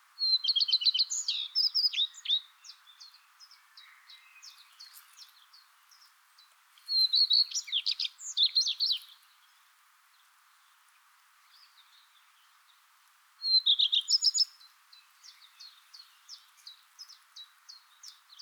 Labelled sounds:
Common Redstart (Phoenicurus phoenicurus)
- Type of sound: song